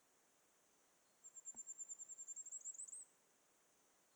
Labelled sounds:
Common Firecrest (Regulus ignicapilla)
- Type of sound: song
- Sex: male
- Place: Bellefontaine, Jura, Bourgogne-Franche-Comté, France
- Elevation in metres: 1200
- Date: 2019-04-15 09:00